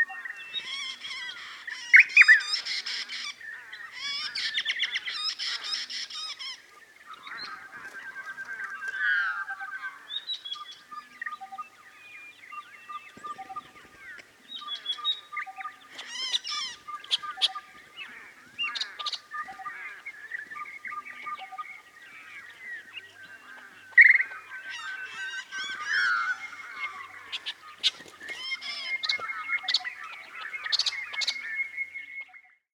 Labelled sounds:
Chestnut-crowned Babbler (Pomatostomus ruficeps)
- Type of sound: call